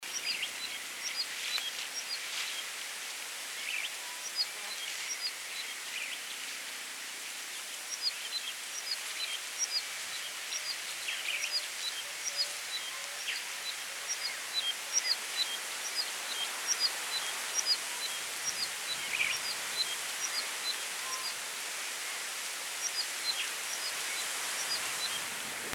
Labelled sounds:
Short-winged Cisticola (Cisticola brachypterus)
- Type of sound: song
- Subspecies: reichenowi
- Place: Arabuko-Sokoke Forest, Kenya
- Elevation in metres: 60
- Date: 2018-12-03 16:02